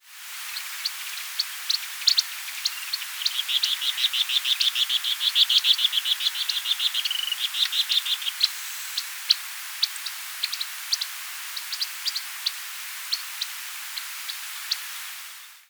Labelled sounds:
Rufous-banded Miner (Geositta rufipennis)
- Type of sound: call, song
- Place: Yerba Loca, Santiago, Region Metropolitana, Chile
- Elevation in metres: 2500
- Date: 2015-09-13 11:00